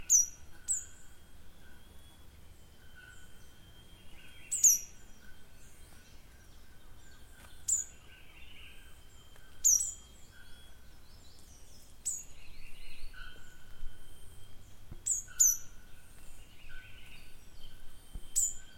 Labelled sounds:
White-rimmed Warbler (Myiothlypis leucoblephara)
- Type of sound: call
- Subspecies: leucoblephara
- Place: Serra dos Órgãos National Park - RJ, Brazil
- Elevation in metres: 1700
- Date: 2015-11-01 11:00
- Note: Two birds close to the ground. Montane forest